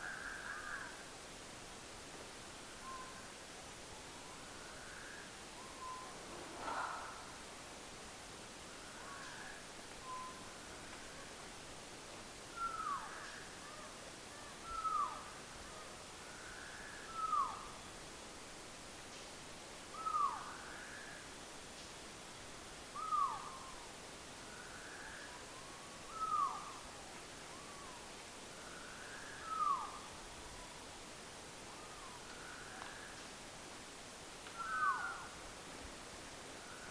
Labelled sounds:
Bar-tailed Trogon (Apaloderma vittatum)
- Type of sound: call